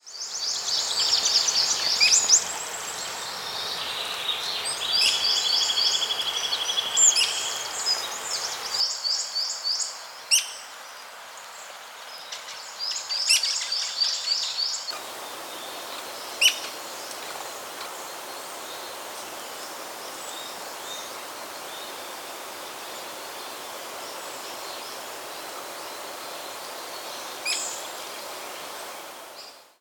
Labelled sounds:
Great Spotted Woodpecker (Dendrocopos major)
- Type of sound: call
- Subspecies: poelzami
- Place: Hirkan National Park, Azerbaijan
- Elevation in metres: 280
- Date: 2022-03-01 12:00
- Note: Compilation of three calling sessions